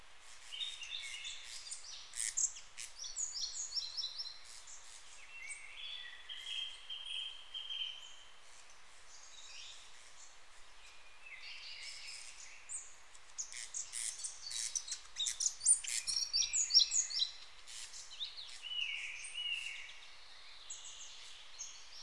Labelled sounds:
Red-breasted Flycatcher (Ficedula parva)
- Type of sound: call, flight call
- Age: adult
- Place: Gmina Lutowiska, Powiat bieszczadzki, Podkarpackie, Poland
- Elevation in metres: 800
- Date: 2020-05-17 7:30
- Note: Very interesting flight call (2x), probably some kind of male display Automatic record, mixed forest